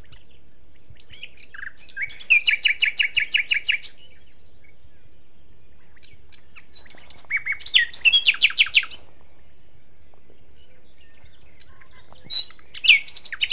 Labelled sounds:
Common Nightingale (Luscinia megarhynchos)